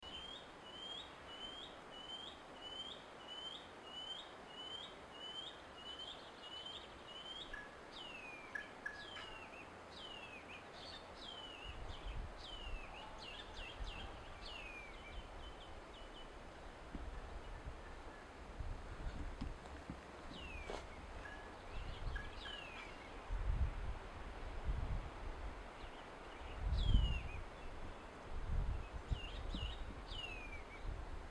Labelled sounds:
Shining Bronze Cuckoo (Chrysococcyx lucidus)
- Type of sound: call
- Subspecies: lucidus
- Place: Karekare, Auckland, Auckland, New Zealand
- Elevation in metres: 0
- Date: 2013-11-30 08:00
- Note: A bird calling from trees near the beach